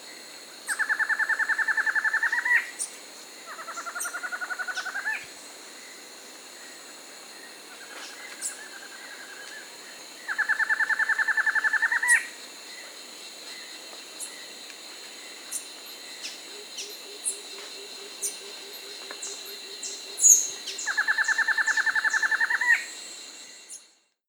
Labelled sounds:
Black-crowned Antshrike (Thamnophilus atrinucha)
- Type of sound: song
- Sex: male
- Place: Rio Claro, Doradal, Antioquia, Colombia
- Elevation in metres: 400
- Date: 2018-07-14 11:00